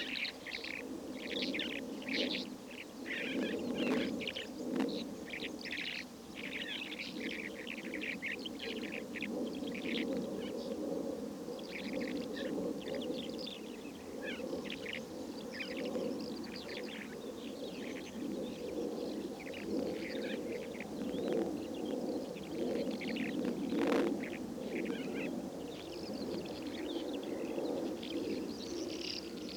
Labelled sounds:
Calandra Lark (Melanocorypha calandra)